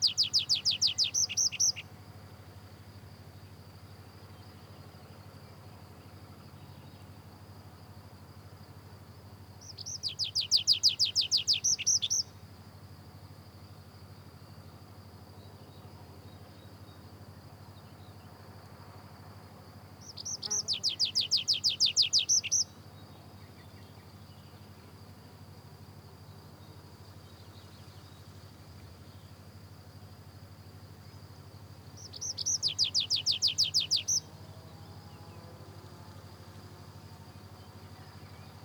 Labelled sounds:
Tree Pipit (Anthus trivialis)
- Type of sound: song